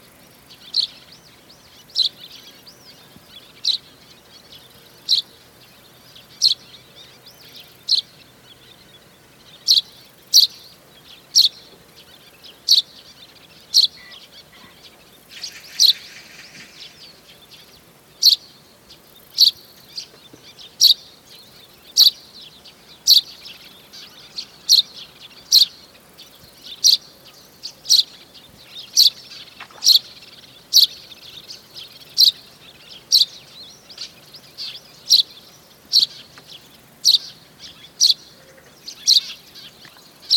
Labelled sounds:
Eurasian Tree Sparrow (Passer montanus)
- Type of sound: call
- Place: Gimje, Jeollabuk-do, South Korea
- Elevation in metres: 0
- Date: 2021-06-12 07:45